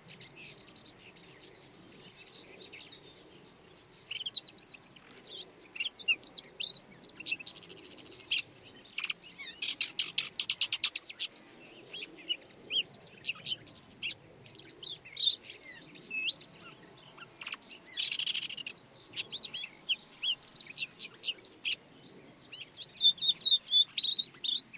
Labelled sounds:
Red-backed Shrike (Lanius collurio)